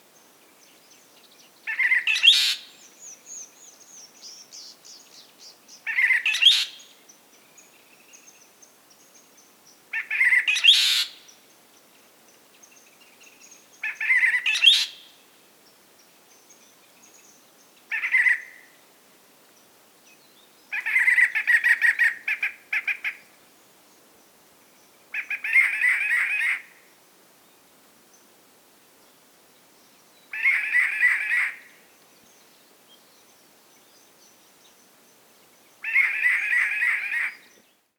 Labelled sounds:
Reunion Bulbul (Hypsipetes borbonicus)
- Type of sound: song